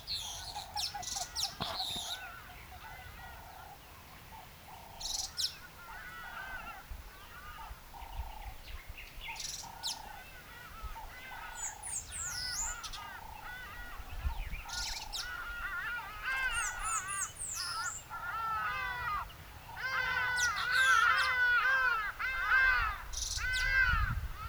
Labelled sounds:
Fiscal Flycatcher (Melaenornis silens)
- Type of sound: call